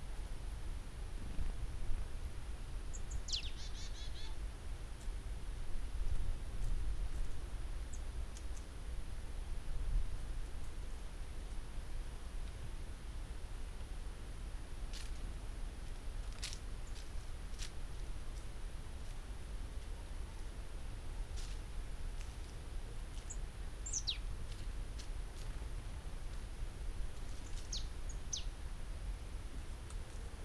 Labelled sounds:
Marsh Tit (Poecile palustris)
- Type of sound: call